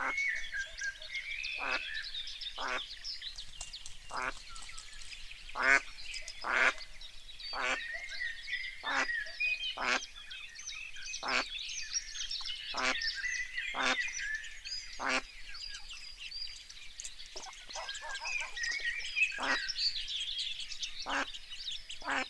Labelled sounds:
Mallard (Anas platyrhynchos)
- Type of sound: call